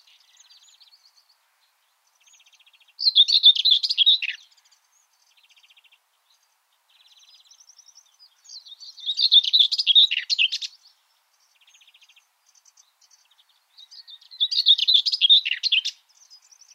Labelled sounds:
Common Whitethroat (Curruca communis)
- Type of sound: song